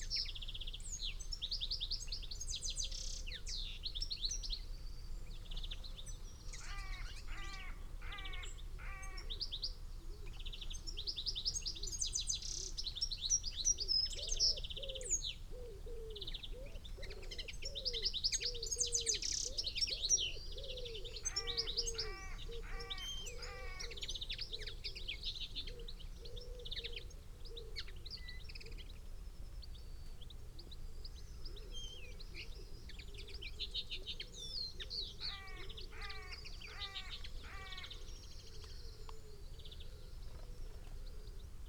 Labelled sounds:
European Goldfinch (Carduelis carduelis)